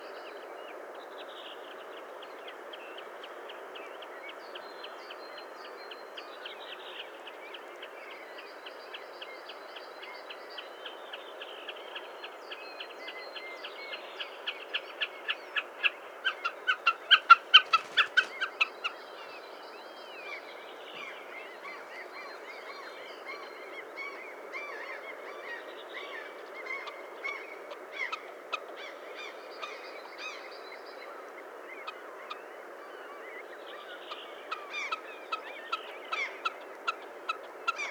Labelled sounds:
Common Snipe (Gallinago gallinago)
- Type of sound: call
- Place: Straumsbukta SNI, Norway
- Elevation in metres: 10
- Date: 2020-05-21 01:00
- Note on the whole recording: Mixpre3 II & Telinga MK2 directed to bird 10 meters away. Full gain 32 bit float file and then normalized in Audition and further edit in Audacity